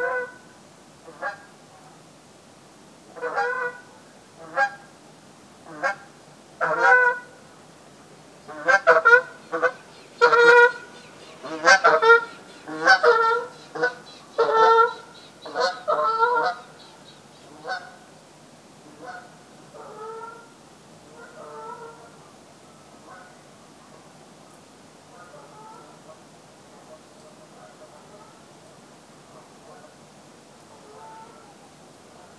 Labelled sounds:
Canada Goose (Branta canadensis)